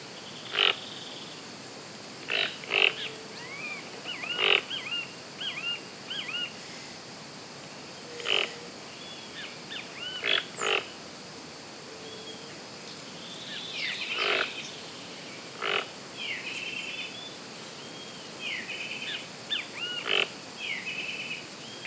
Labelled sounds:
Toco Toucan (Ramphastos toco)
- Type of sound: call
- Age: adult
- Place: Inajá, State of Paraná, Brazil
- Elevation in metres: 280
- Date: 2021-10-06 06:30